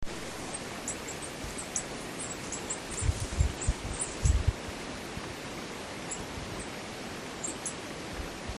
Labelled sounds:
Black-backed Bush Tanager (Urothraupis stolzmanni)
- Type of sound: Call
- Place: RNA El Mirador, Génova, Quindío, Colombia
- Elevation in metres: 3500
- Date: 2006-08-15 9:59